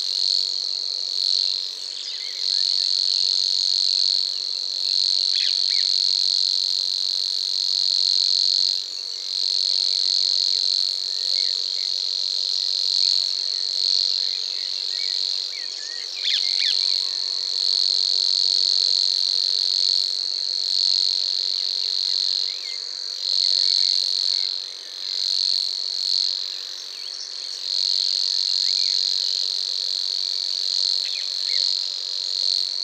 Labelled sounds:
Savi's Warbler (Locustella luscinioides)